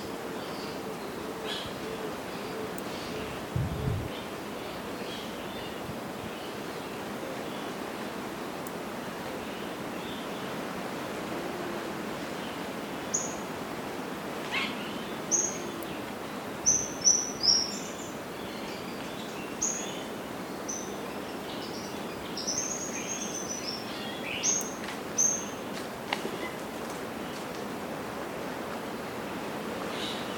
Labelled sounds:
Mariana Fruit Dove (Ptilinopus roseicapilla)
- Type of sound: song